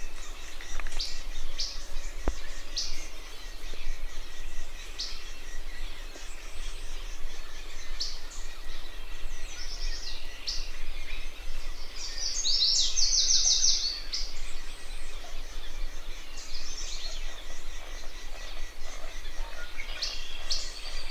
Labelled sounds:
Least Flycatcher (Empidonax minimus)